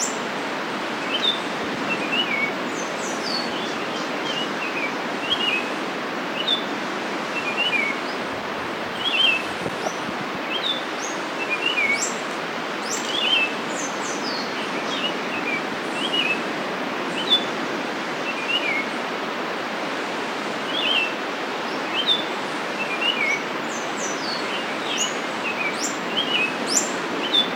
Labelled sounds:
Buff-throated Saltator (Saltator maximus)
- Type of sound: song